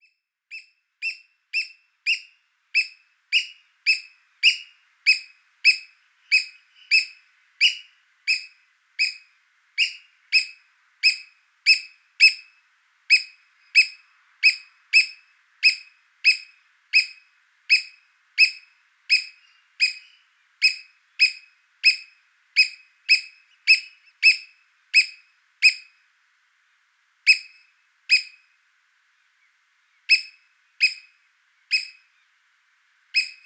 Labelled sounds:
Eurasian Oystercatcher (Haematopus ostralegus)
- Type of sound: alarm call, flight call
- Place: Eidsbotn, Levanger, Nord-Trøndelag, Norway
- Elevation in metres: 0
- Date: 2015-07-19 07:30
- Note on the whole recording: alarming near youngs